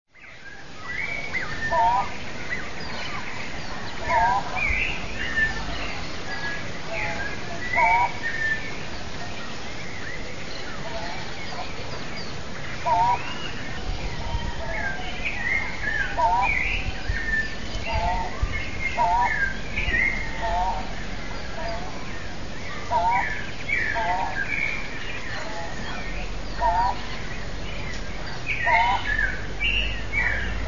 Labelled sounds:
Turquoise-browed Motmot (Eumomota superciliosa)
- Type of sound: song
- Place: La Cañada, Monte Tabor, Managua, Nicaragua
- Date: 2003-06-08
- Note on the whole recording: 2-3 birds communicating